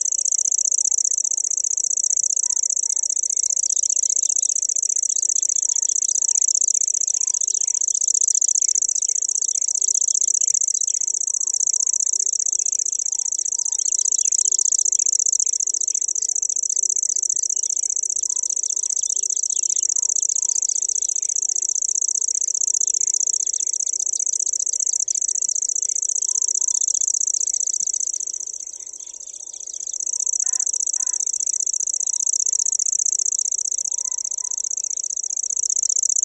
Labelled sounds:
Lanceolated Warbler (Locustella lanceolata)
- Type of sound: song